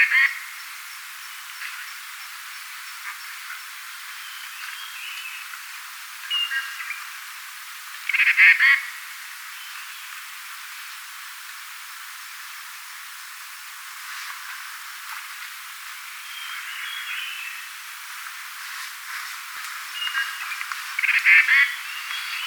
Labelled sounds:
Grey Treepie (Dendrocitta formosae)